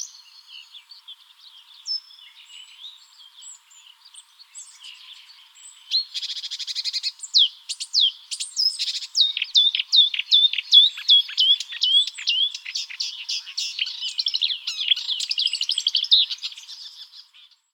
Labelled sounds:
Marsh Warbler (Acrocephalus palustris)
- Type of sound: song